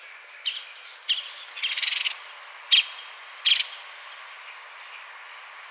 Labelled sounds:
Syrian Woodpecker (Dendrocopos syriacus)
- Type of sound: alarm call
- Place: Okęcie Business Park 01 (near Warszawa), Warszawa, mazowieckie, Poland
- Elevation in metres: 110
- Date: 2019-03-24 07:00